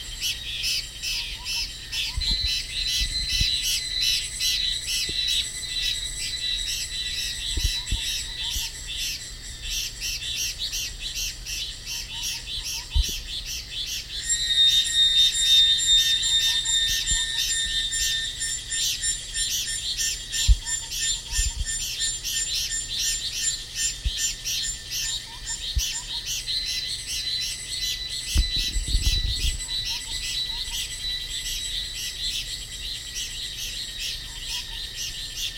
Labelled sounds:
Steere's Liocichla (Liocichla steerii)
- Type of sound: alarm call